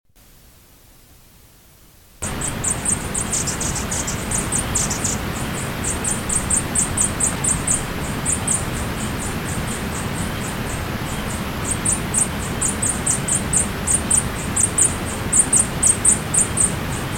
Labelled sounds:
Violet-headed Hummingbird (Klais guimeti)